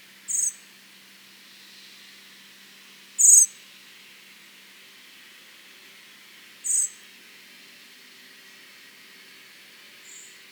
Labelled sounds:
Common Blackbird (Turdus merula)